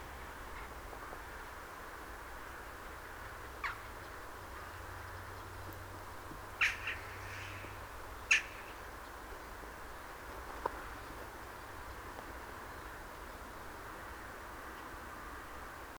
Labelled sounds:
Western Jackdaw (Coloeus monedula)